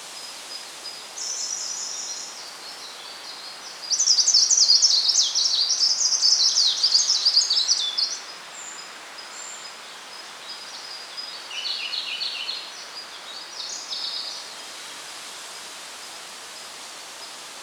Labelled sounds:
Two-barred Warbler (Phylloscopus plumbeitarsus)
- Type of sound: song